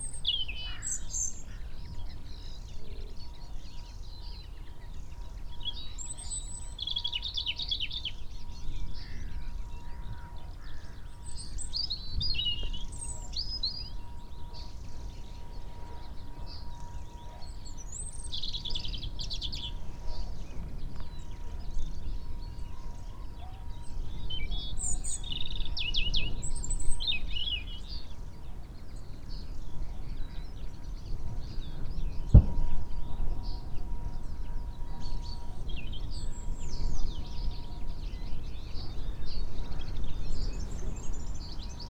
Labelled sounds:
European Robin (Erithacus rubecula)
- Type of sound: song